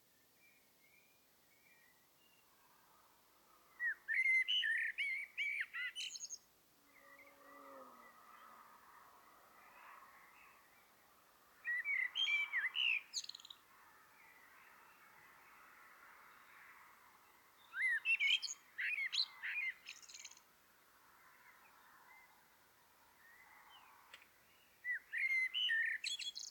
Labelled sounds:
Common Blackbird (Turdus merula)
- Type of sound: song